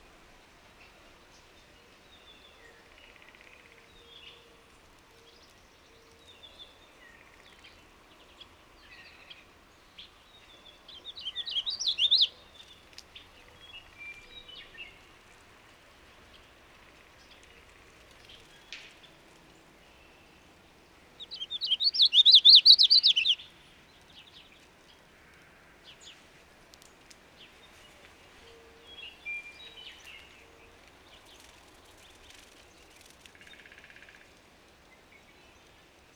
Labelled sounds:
Painted Whitestart (Myioborus pictus)
- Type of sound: song